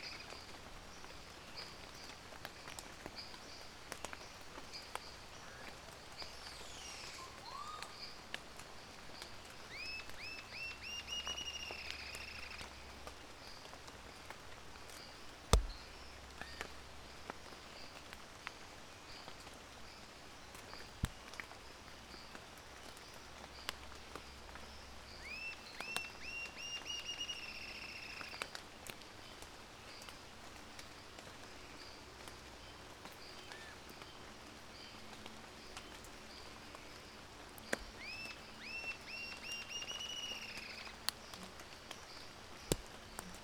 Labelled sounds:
Bluish-fronted Jacamar (Galbula cyanescens)
- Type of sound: song